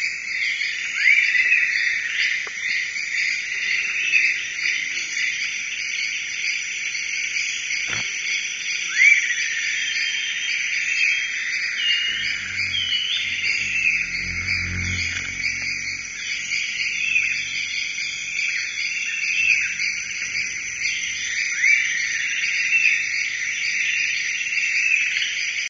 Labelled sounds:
Curve-billed Scythebill (Campylorhamphus procurvoides)
- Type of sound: song